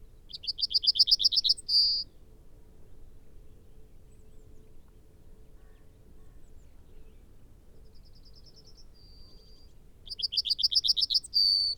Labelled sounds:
Yellowhammer (Emberiza citrinella)
- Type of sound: song